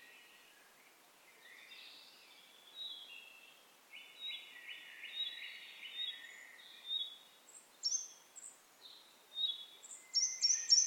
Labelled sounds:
Red-breasted Flycatcher (Ficedula parva)
- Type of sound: song